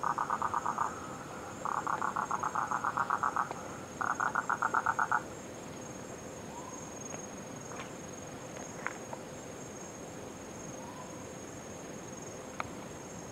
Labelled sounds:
Pepper Treefrog (Trachycephalus typhonius)